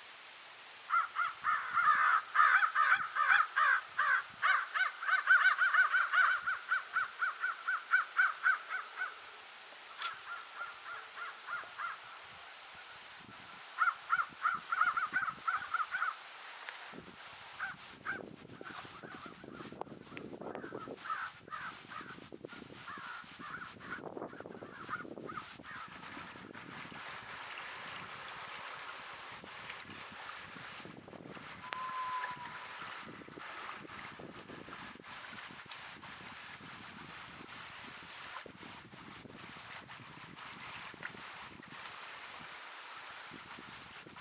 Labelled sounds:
Common Loon (Gavia immer)